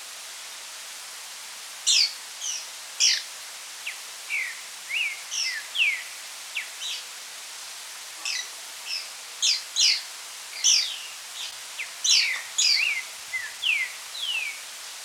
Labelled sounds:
White-bearded Manakin (Manacus manacus)
- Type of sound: call